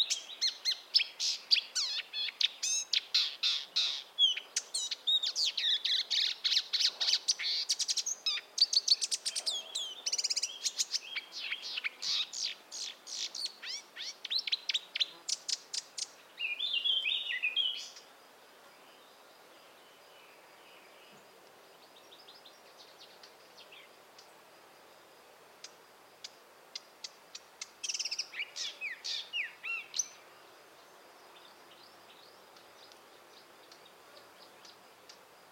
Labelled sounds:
Marsh Warbler (Acrocephalus palustris)
- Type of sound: song